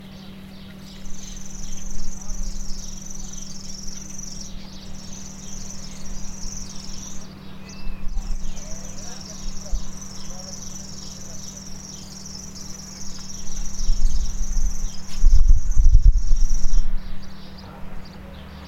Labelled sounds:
Common Grasshopper Warbler (Locustella naevia)
- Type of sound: song
- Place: Baix Ebre (near L'Ametlla de Mar), Tarragona, Catalunya, Spain
- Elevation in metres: 10
- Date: 2020-05-02 10:00